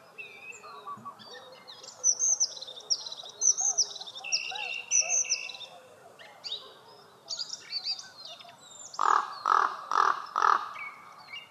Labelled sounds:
Northern Raven (Corvus corax)
- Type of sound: call